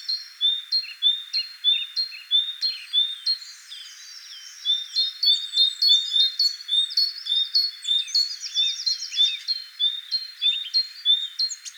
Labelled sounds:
Great Tit (Parus major)
- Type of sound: song